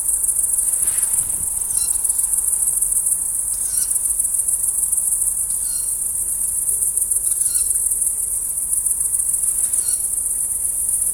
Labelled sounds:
Tawny Owl (Strix aluco)
- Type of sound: begging call